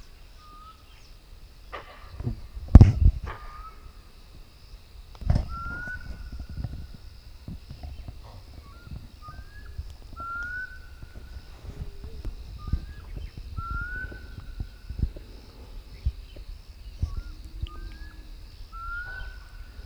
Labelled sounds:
Black Cuckoo (Cuculus clamosus)
- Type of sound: call
- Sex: male
- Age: adult
- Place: Holhoek lodge area, Paul Roux, Free State, South Africa
- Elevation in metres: 1700
- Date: 2023-11-16 20:00
- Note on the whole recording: Call in evening